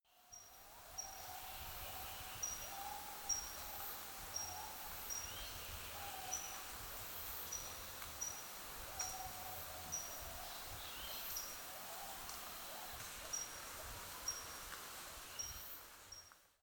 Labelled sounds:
Pale-legged Leaf Warbler (Phylloscopus tenellipes)
- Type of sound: call
- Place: Khlong Mon Substation, Khlong Saeng Wildlife Sanctuary, Suratthani Province, Thailand
- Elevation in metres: 100
- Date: 2016-02-06 09:20